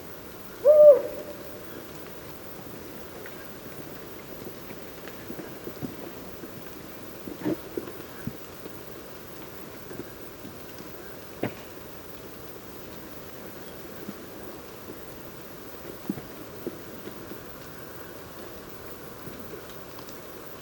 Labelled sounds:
Tawny Owl (Strix aluco)
- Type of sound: call